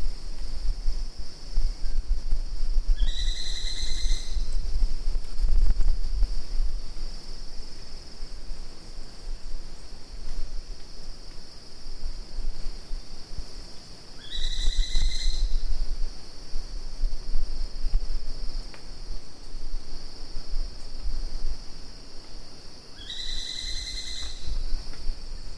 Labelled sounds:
Spangled Drongo (Dicrurus bracteatus)
- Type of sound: call